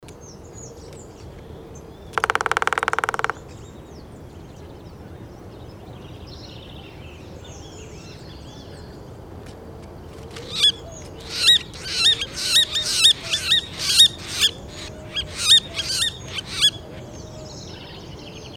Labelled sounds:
Yellow-fronted Woodpecker (Melanerpes flavifrons)
- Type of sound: call, drumming
- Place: Londrina State University (near Londrina), Londrina, Parana, Brazil
- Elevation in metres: 600
- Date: 2014-10-10 06:53